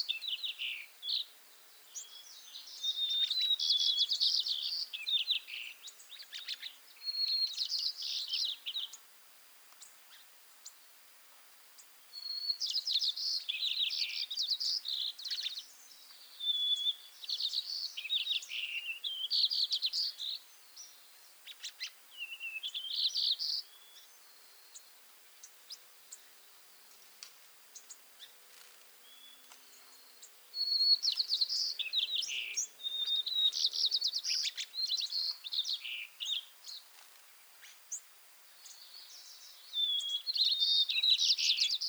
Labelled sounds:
White-crowned Sparrow (Zonotrichia leucophrys)
- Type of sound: song